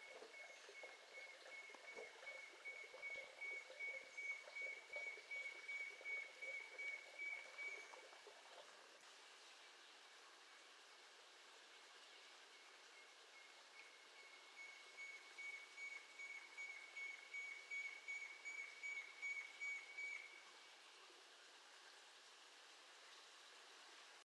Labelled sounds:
Eared Quetzal (Euptilotis neoxenus)
- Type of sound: song